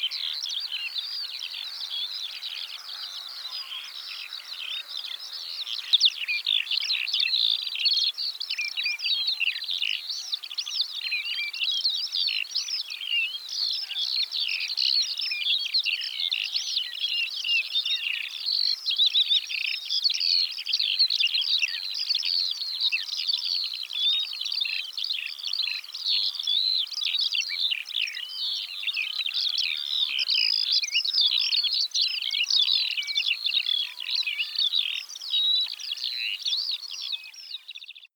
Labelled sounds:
Eurasian Skylark (Alauda arvensis)
- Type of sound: song